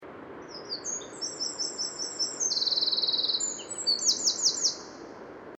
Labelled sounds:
Eurasian Wren (Troglodytes troglodytes)
- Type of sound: song
- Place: London Borough of Southwark (near London), Greater London, England, United Kingdom
- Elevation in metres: 0
- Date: 2016-05-27 05:30